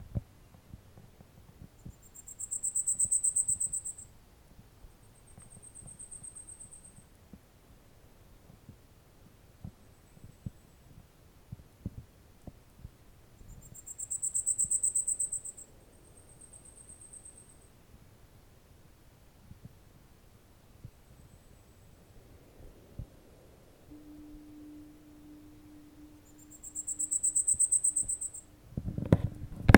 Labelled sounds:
Blackpoll Warbler (Setophaga striata)
- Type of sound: song
- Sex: male
- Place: Seal Island, Yarmouth County, Nova Scotia, Canada
- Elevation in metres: 10
- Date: 2016-06-05 09:28
- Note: Recorded on Seal Island. Unbanded male #20 counter-singing with another BLPW. Zoom H2n